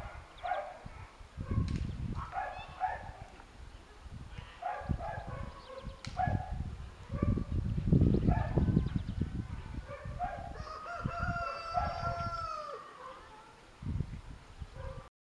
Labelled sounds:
European Greenfinch (Chloris chloris)
- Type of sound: call